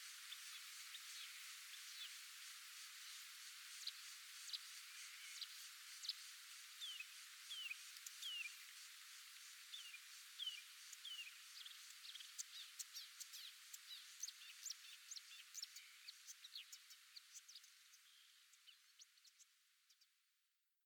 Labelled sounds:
Marsh Warbler (Acrocephalus palustris)
- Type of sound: song